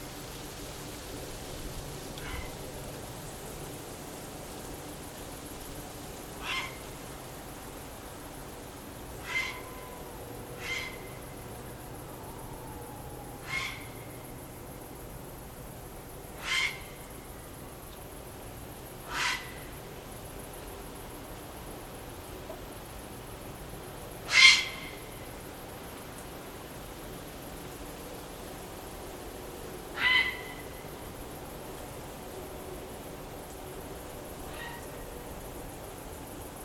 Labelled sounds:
Grey Heron (Ardea cinerea)
- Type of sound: nocturnal flight call
- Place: Wavrans-sur-l'Aa - Pas-de-Calais, France
- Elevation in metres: 50
- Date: 2020-08-26 23:30